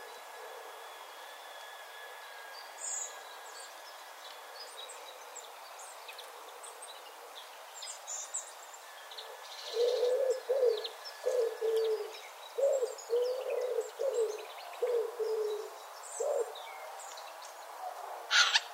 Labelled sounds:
Eurasian Jay (Garrulus glandarius)